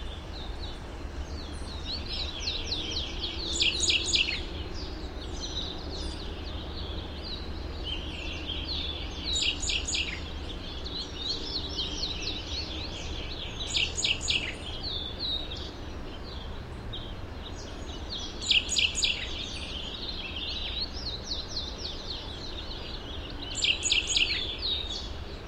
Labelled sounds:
Rusty Sparrow (Aimophila rufescens)
- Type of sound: song